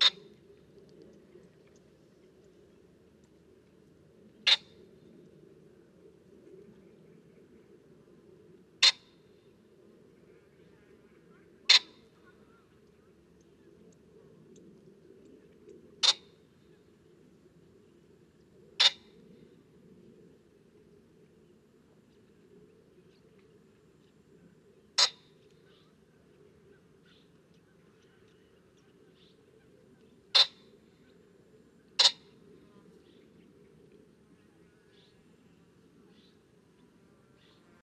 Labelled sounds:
Common Pheasant (Phasianus colchicus)
- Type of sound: call